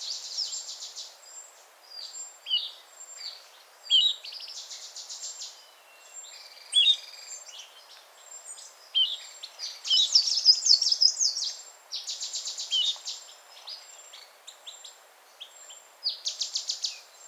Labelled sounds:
Blue-winged Minla (Actinodura cyanouroptera)
- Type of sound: call